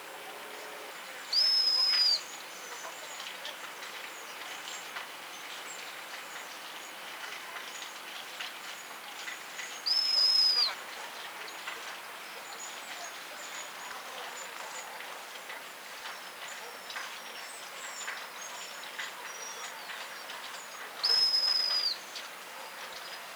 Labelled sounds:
Patagonian Tyrant (Colorhamphus parvirostris)
- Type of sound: call
- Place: El Manzano, Rio Maipo, San José de Maipo, Santiago, Chile
- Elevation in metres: 890
- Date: 2022-07-15 11:56
- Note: DCB 850-2b